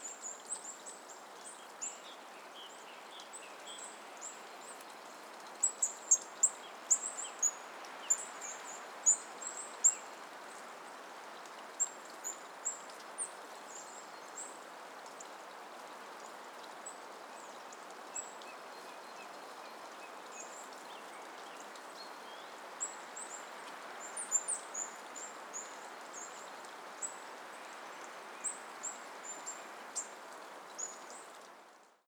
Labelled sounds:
Coal Tit (Periparus ater)
- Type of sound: call